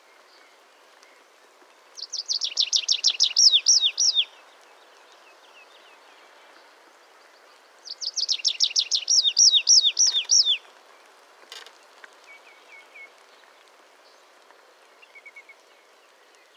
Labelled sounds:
Tree Pipit (Anthus trivialis)
- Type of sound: song